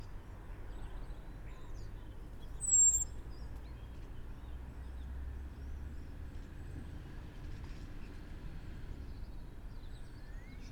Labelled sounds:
Eurasian Blue Tit (Cyanistes caeruleus)
- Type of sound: call
- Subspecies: obscurus
- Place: Great Britain (near Helperthorpe), North Yorkshire, England, United Kingdom
- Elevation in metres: 80
- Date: 2019-02-11 07:08
- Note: Blue tit call ... not filtered ... parabolic ... background noise ... one note